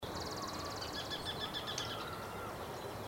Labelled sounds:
Silvery-throated Spinetail (Synallaxis subpudica)
- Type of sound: song
- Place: Humedal de Cordoba, Bogota, Cundinamarca, Colombia
- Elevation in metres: 2600
- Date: 2007-08-10 10:15